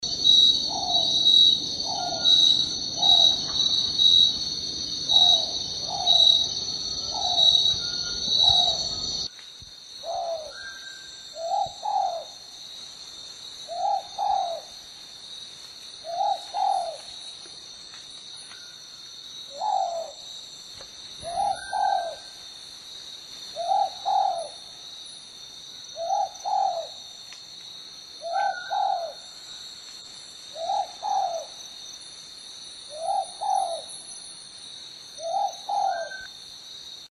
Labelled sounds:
Ochre-bellied Boobook (Ninox ochracea)
- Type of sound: call
- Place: Tangkoko Nature Reserve, Sulawesi, Indonesia
- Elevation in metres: 500
- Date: 2007-08-03 19:42